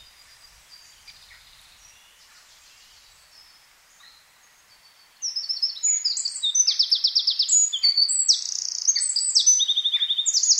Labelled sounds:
Eurasian Wren (Troglodytes troglodytes)
- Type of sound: song